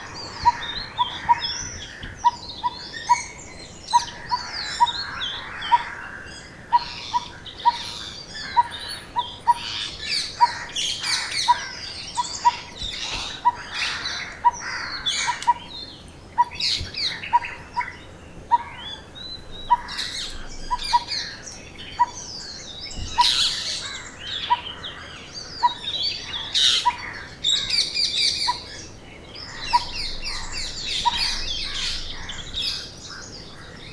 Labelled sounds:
Coppersmith Barbet (Psilopogon haemacephalus)
- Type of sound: call
- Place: IIT Madras, Chennai, Tamil Nadu, India
- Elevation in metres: 10
- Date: 2019-01-25 08:27